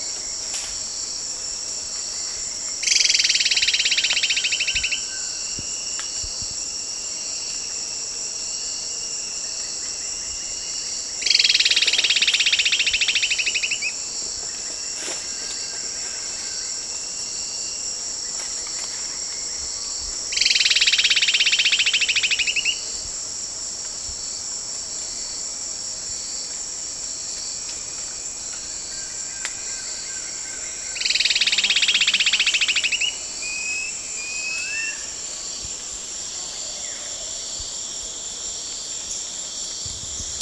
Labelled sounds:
Banded Antbird (Dichrozona cincta)